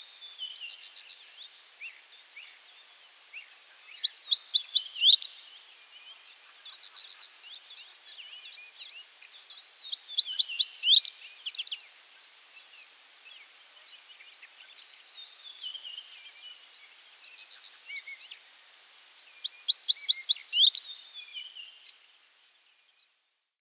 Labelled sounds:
Common Reed Bunting (Emberiza schoeniclus)
- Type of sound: song